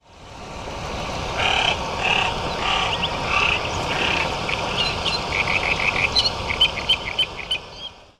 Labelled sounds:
Ferruginous Duck (Aythya nyroca)
- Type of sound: flight call
- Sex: male
- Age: adult
- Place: Lonate Pozzolo, Provincia di Varese, Lombardia, Italy
- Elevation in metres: 190
- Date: 2021-05-16 11:36